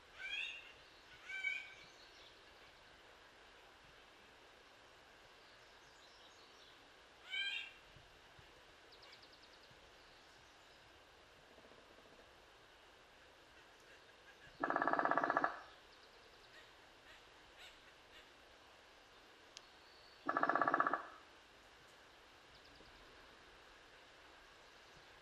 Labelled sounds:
Acorn Woodpecker (Melanerpes formicivorus)